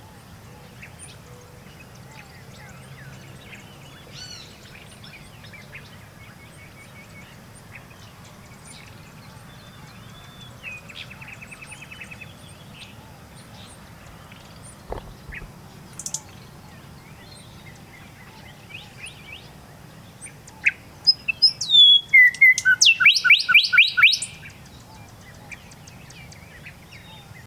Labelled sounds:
Banded Wren (Thryophilus pleurostictus)